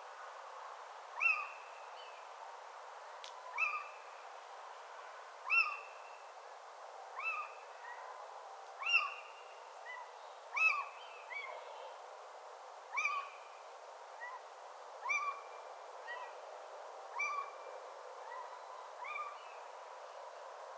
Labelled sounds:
Little Owl (Athene noctua)
- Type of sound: call